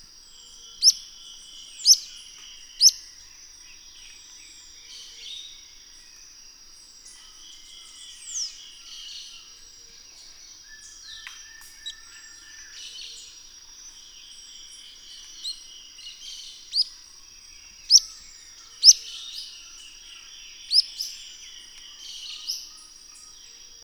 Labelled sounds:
Olive-faced Flatbill (Tolmomyias viridiceps)
- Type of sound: song